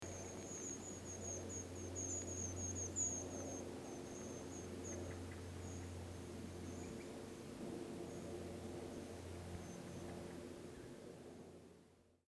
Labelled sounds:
Long-tailed Tit (Aegithalos caudatus)
- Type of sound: flight call
- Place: Naturpark Stromberg-Heuchelberg, Baden-Württemberg, Germany
- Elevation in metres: 280
- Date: 2015-10-28
- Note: About 10 birds in flight over meadow. Early dusk